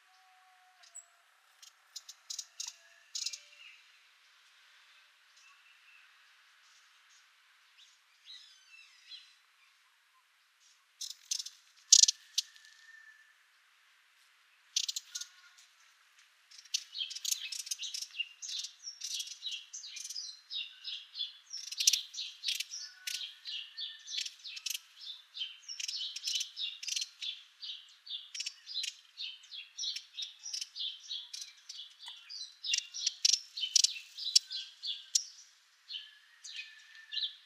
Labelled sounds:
Broad-billed Hummingbird (Cynanthus latirostris)
- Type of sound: call